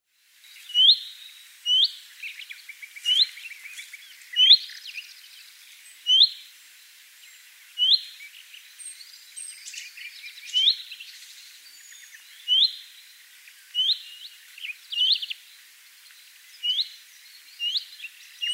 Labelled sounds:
Common Redstart (Phoenicurus phoenicurus)
- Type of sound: alarm call
- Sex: male
- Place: Waalsdorpervlakte, Meijendel, Wassenaar, ZH, Netherlands
- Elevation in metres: 2
- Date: 2013-04-30 08:20
- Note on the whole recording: Alarm and fragmentary song by male. Alarm caused by Common Buzzard. [52.114, 4.332]